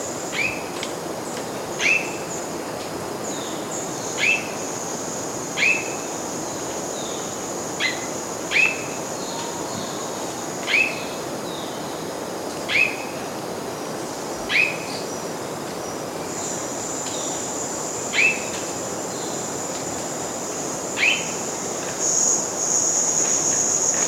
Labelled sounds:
Blue-rumped Manakin (Lepidothrix isidorei)